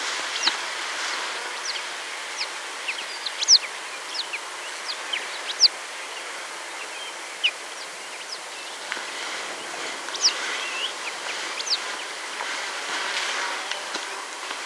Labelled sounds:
Western Yellow Wagtail (Motacilla flava)
- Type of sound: flight call
- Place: Rogliano, Haute-Corse, Corse, France
- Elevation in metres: 0
- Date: 2019-04-16 07:00